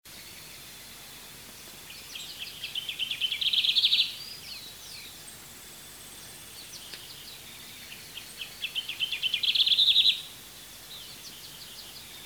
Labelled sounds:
Two-banded Warbler (Myiothlypis bivittata)
- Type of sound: song
- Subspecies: argentinae
- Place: Salta: Gallinato, 1370 m, Argentina
- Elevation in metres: 1400
- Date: 2015-10-31 06:45
- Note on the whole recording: Came in singing after playback